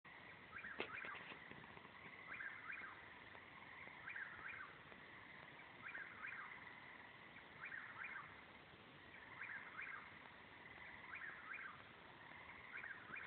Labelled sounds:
Chuck-will's-widow (Antrostomus carolinensis)
- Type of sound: song
- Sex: male
- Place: Hilltop Road, South Bay, Prince Edward County, Ontario, Canada
- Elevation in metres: 80
- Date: 2014-05-29 21:00
- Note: No modifications to recording made (besides trimming). Habitat: Red Cedar-Ash wet alvar. Bird present for about a week previous from this location